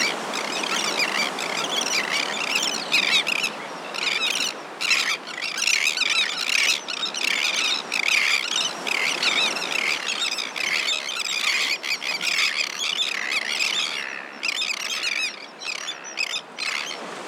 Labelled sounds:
Elegant Tern (Thalasseus elegans)
- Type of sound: call